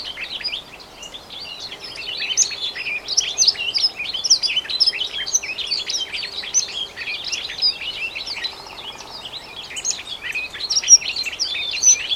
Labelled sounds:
Rustic Bunting (Emberiza rustica)
- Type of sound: song